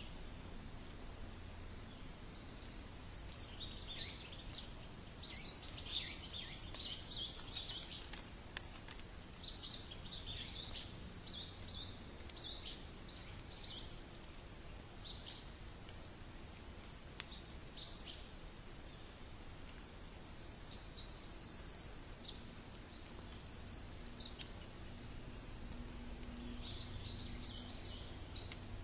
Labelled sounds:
Hammond's Flycatcher (Empidonax hammondii)
- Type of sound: call
- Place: Holt Creek, Vancouver Island, British Columbia, Canada
- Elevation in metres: 150
- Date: 2011-05-27 07:30
- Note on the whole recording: Various vocalizations given during chases and close interactions between three birds, in breeding habitat (Douglas-fir canopy). Part 3 of a single recording split into thirds